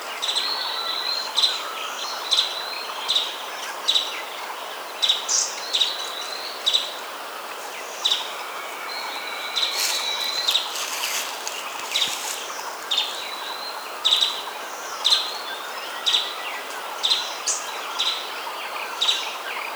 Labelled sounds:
Streaked Spiderhunter (Arachnothera magna)
- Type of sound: call
- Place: below Sessni camp, EagleNest, India
- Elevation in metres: 1000
- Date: 2017-03-05 07:00
- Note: High up in trees, between Sessni and Khellong